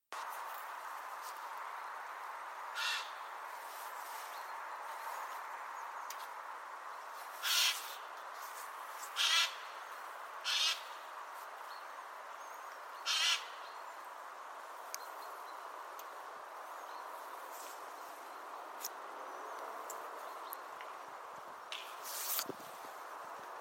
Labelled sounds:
Eurasian Jay (Garrulus glandarius)
- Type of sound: call
- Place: Mittelsachsen (near Oberschöna), Chemnitz, Sachsen, Germany
- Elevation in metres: 440
- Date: 2020-03-24 16:00
- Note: After the recording the Jay flew away, during the recording he was not seen. Habitat: silviculturally cultivated part of the municipal woods of Freiberg, Saxony